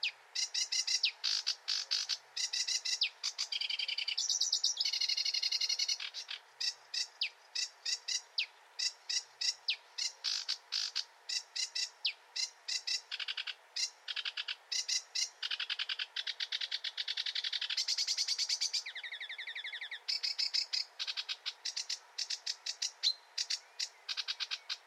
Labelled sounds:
Sedge Warbler (Acrocephalus schoenobaenus)
- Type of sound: song